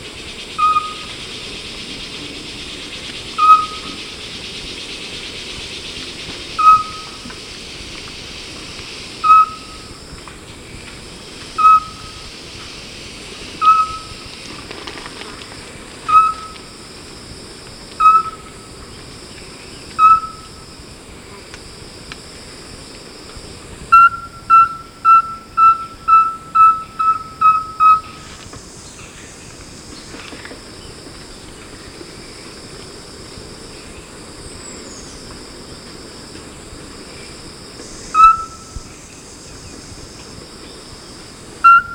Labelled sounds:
Rusty-belted Tapaculo (Liosceles thoracicus)
- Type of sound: song